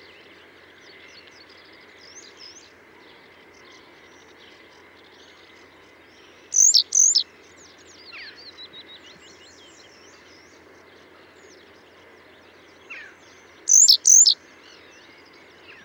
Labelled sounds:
Western Yellow Wagtail (Motacilla flava)
- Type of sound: song